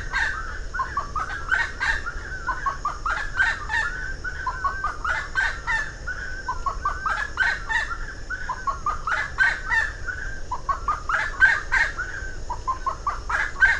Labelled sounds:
Russet-naped Wood Rail (Aramides albiventris)
- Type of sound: song